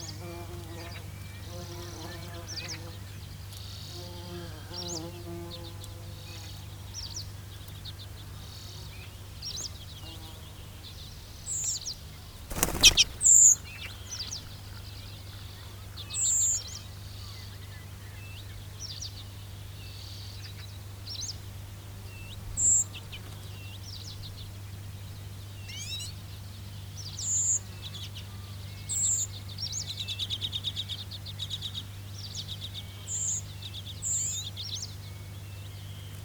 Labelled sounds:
Common Redpoll (Acanthis flammea)